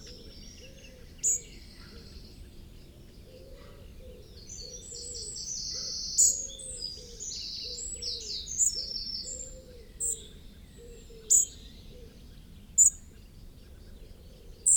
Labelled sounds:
Spotted Flycatcher (Muscicapa striata)